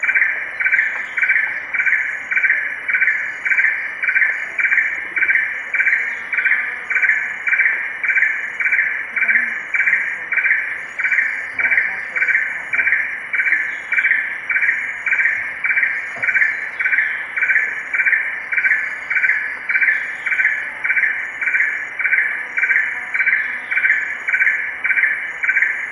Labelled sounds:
Blue-eared Barbet (Psilopogon duvaucelii)
- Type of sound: song
- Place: Trial A, Ban Bang Thieo, Khao Nor Chuchi, Krabi, Thailand
- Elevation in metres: 320
- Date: 2008-12-27 07:00